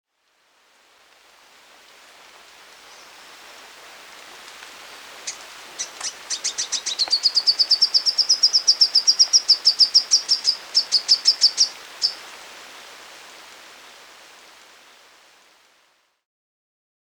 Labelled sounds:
Luzon Sunbird (Aethopyga jefferyi)
- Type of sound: song
- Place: Mount Polis, Luzon, Philippines